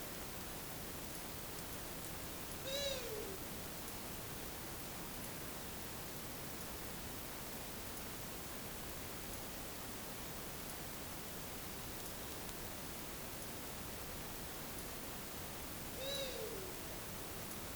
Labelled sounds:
Long-eared Owl (Asio otus)
- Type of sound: song